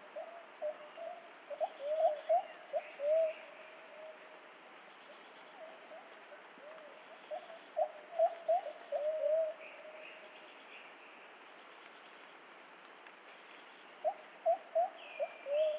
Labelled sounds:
Plumbeous Pigeon (Patagioenas plumbea)
- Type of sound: song